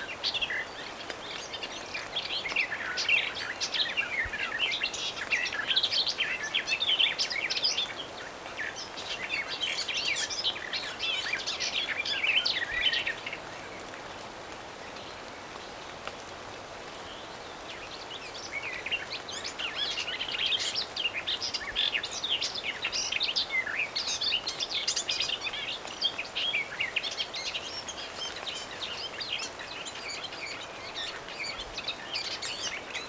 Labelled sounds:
Garden Warbler (Sylvia borin)
- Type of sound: song